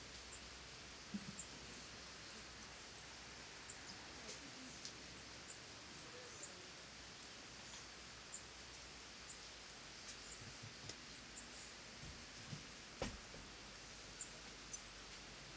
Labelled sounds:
Mediterranean Flycatcher (Muscicapa tyrrhenica)
- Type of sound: call